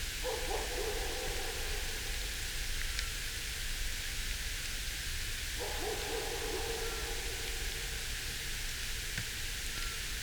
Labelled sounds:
Eurasian Pygmy Owl (Glaucidium passerinum)
- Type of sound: song